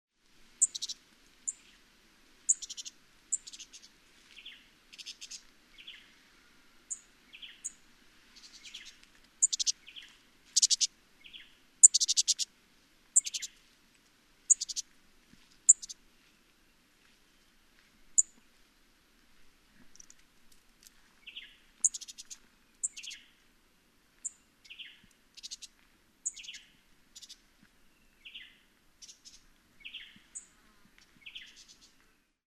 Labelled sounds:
Tasmanian Scrubwren (Sericornis humilis)
- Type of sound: call
- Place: McPhersons Road, Adventure Bay, Tasmania, Australia
- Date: 2023-10-30 15:00